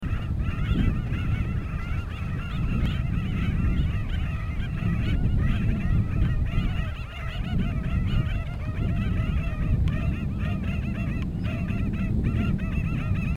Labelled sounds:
Pied Stilt (Himantopus leucocephalus)
- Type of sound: flight call
- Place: Werribee Treatment Plant, Victoria, Australia
- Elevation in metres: 0
- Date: 2020-12-26 13:00
- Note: A large flock of birds calling in flight over a wetland